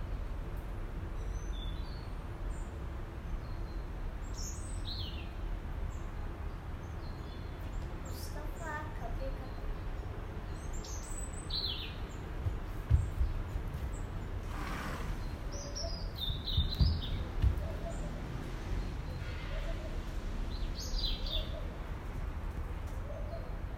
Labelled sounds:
European Robin (Erithacus rubecula)